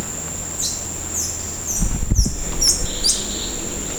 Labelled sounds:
Koepcke's Hermit (Phaethornis koepckeae)
- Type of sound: call
- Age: adult
- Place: Valley in Cordillera Escalera, San Martin, Peru
- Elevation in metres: 750
- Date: 2022-11-07 11:00